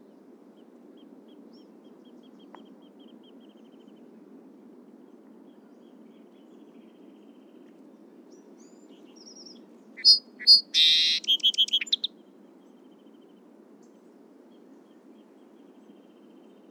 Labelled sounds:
Song Sparrow (Melospiza melodia)
- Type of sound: song